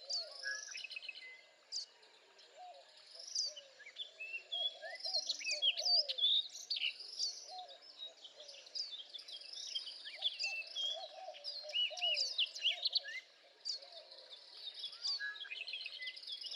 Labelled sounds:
Orchard Oriole (Icterus spurius)
- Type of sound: song